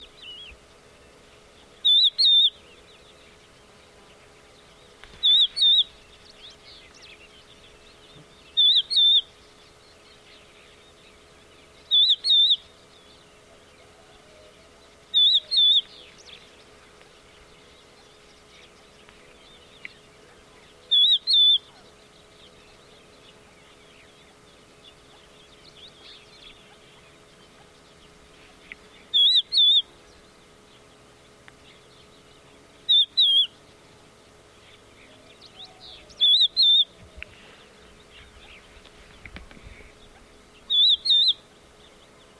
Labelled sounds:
Maghreb Lark (Galerida macrorhyncha)
- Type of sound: song
- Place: Province de Ouarzazate, Drâa-Tafilalet, Morocco
- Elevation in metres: 1100
- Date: 2017-04-08 08:00